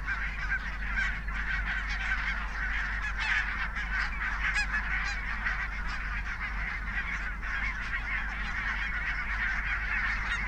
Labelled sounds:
Barnacle Goose (Branta leucopsis)